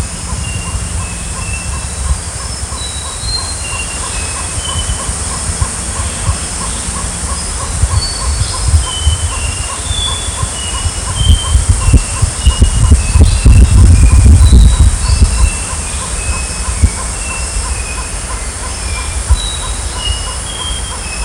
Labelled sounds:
Northern Nightingale-Wren (Microcerculus philomela)
- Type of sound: song